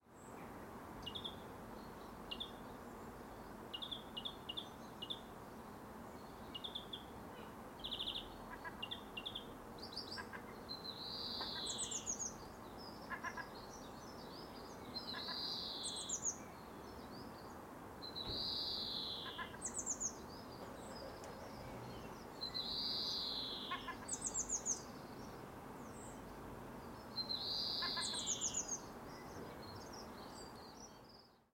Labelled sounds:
European Greenfinch (Chloris chloris)
- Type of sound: call
- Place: Bangor, North Down, Northern Ireland, United Kingdom
- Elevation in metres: 30
- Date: 2018-03-28 07:30
- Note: Regular flight calls and 'courtship call' from a male Greenfinch. The recording was made when I was not present - so I did not see the bird. However, the clip is from a perched Greenfinch and hence the wheezing courtship call was not delivered in flight. Given the time of year - and unusually cold weather - none of the Greenfinches I see are bothering to perform song-flights - in which they broadcast the 'courtship wheeze'. In summary, the clip contains the typical one-off call as well as the same note developed into a trill (which, like the one-off call, can be used at rest or in flight). After a series of calls - and one full-blown trill - the bird then utters its 'courtship wheeze' (five repetitions). Also of interest is a calling Blue Tit (perhaps two). Just before the Greenfinch gives its first wheeze, a Blue Tit produces a short piece of conversational sound (0:09, although it comes just before the tenth second). However, on the tail-end of each Greenfinch wheeze, the Blue Tit (I assume the same Blue Tit, although it is feasible that one Blue Tit called at the ninth second and was answered by a different Blue Tit - maybe a pair was present). In any case, the Blue Tit's timing is uncanny - no sooner had the Greenfinch finished its wheeze than the Blue Tit tacked on its call, using the 'acoustic gap' after the Greenfinch. I have noticed this habit in many species - in this way, 'sonic crowding' is avoided. By way of a summary, the clip contains: Greenfinch call notes containing two or three syllables at 0:01, 0:02 and 0:03 (the latter a series of four calls, each containing two or three syllables); a four-syllabled call at 0:06; full trill at 0:07; two- and three-syllabled calls at 0:08; wheezes at 0:10, 0:15, 0:18. 0:22 and 0:27. The Blue Tit's first utterance is at 0:09, thereafter it follows each of the Greenfinch's wheeze